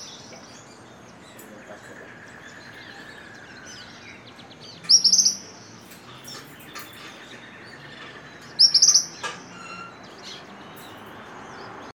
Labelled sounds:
Tropical Kingbird (Tyrannus melancholicus)
- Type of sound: call